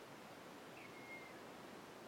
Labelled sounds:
Common Redshank (Tringa totanus)
- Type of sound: nocturnal flight call
- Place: Great Britain (near Bangor), Gwynedd, Wales, United Kingdom
- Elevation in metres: 60
- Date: 2021-04-24 23:00